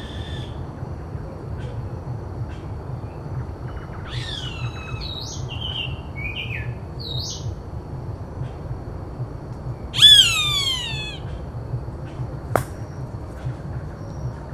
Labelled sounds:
Roadside Hawk (Rupornis magnirostris)
- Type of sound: call